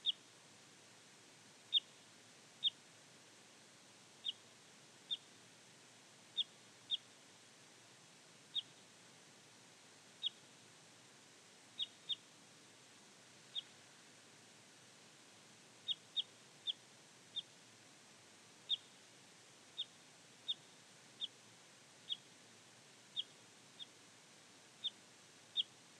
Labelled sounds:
Parrot Crossbill (Loxia pytyopsittacus)
- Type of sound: flight call